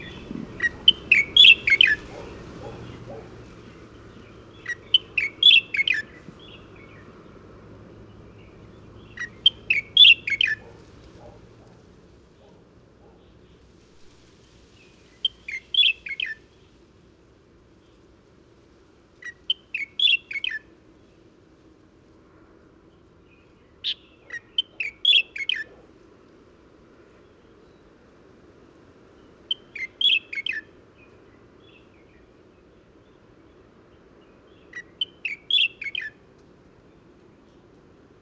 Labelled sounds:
Light-vented Bulbul (Pycnonotus sinensis)
- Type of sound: song
- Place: Dongyin Jie-shou Memorial Hall, Taiwan
- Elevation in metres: 70
- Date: 2021-04-15 16:30